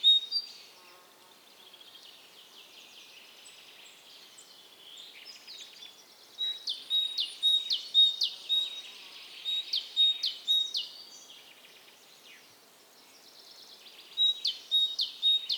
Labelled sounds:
Great Tit (Parus major)
- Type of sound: song